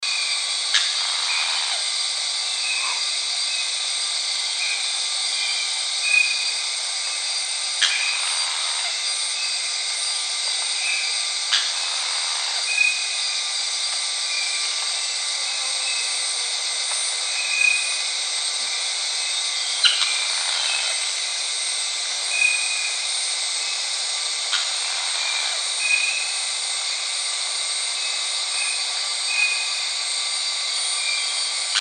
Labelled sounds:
Whitehead's Broadbill (Calyptomena whiteheadi)
- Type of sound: song
- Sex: male
- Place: Bakalalan to Mt Murud trail, Sarawak, Malaysia
- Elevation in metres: 1385
- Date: 2014-04-13 12:10
- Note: Same male as XC207860 - different vocalisation